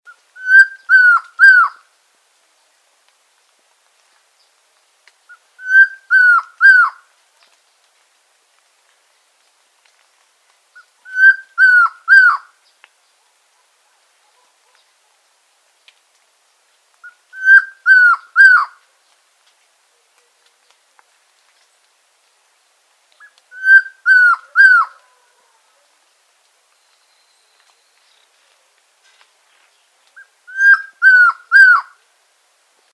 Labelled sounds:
Chestnut-crowned Antpitta (Grallaria ruficapilla)
- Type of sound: song
- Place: Abra Barro Negro, Peru
- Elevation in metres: 3300
- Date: 2010-12-21